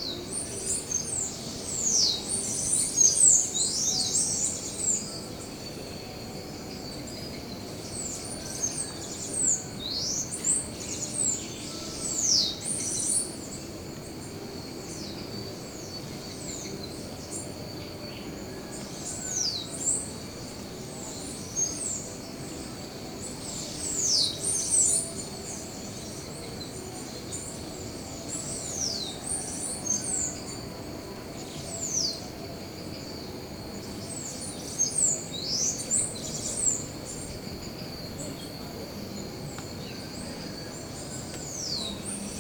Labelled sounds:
Bananaquit (Coereba flaveola)
- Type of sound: song